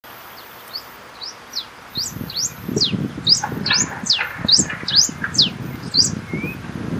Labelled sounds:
Black-and-rufous Warbling Finch (Poospiza nigrorufa)
- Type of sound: song
- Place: Curitiba, PR, Brazil
- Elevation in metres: 950
- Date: 2017-11-07 15:03